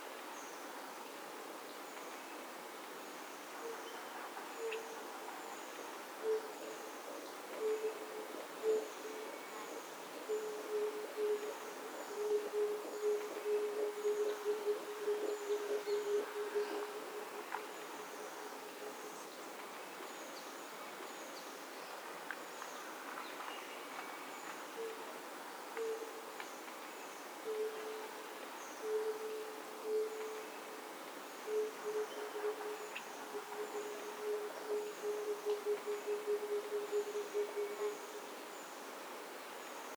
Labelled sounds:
Tambourine Dove (Turtur tympanistria)
- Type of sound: song